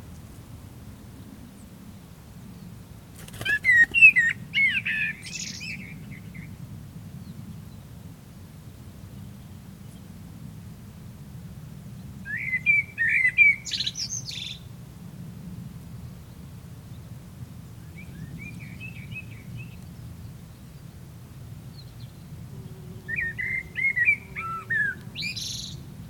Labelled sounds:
Common Blackbird (Turdus merula)
- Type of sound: song